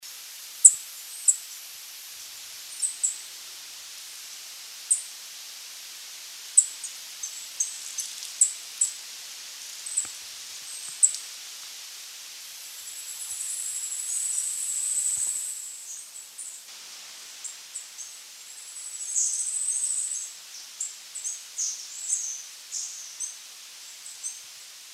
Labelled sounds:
Pearled Treerunner (Margarornis squamiger)